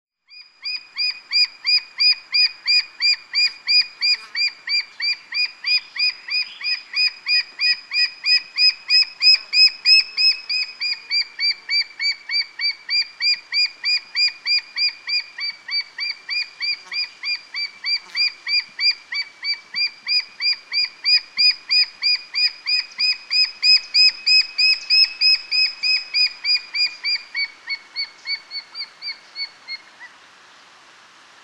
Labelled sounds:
Pale-billed Hornbill (Lophoceros pallidirostris)